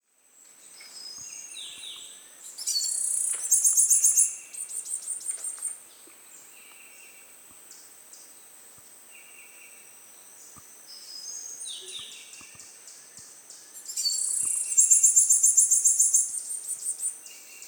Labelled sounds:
Slate-colored Seedeater (Sporophila schistacea)
- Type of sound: song
- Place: Pipeline Road, Colon, Panama
- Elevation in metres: 100
- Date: 2010-01-18 09:00